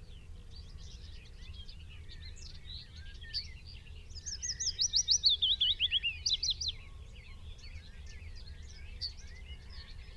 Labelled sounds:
Willow Warbler (Phylloscopus trochilus)
- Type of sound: song